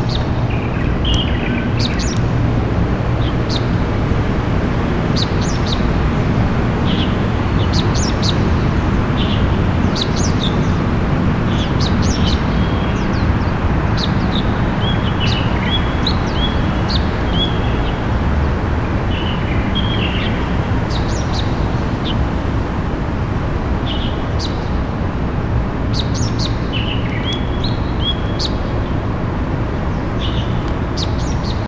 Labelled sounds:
Black Bulbul (Hypsipetes leucocephalus)
- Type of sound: song